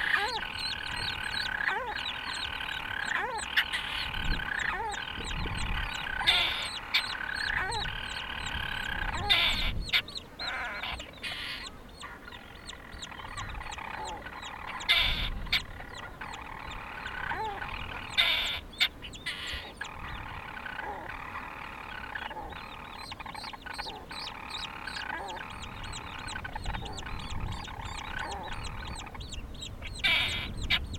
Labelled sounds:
European Storm Petrel (Hydrobates pelagicus)